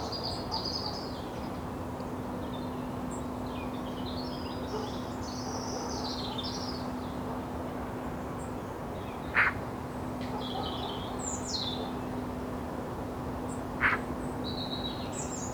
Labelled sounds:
Eurasian Magpie (Pica pica)
- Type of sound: call